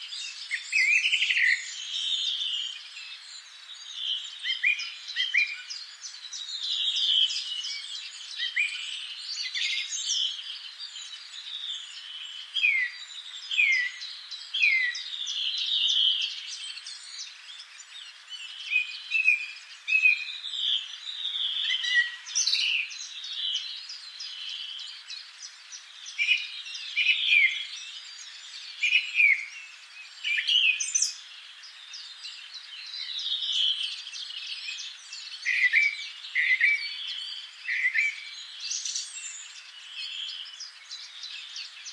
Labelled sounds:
Song Thrush (Turdus philomelos)
- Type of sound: song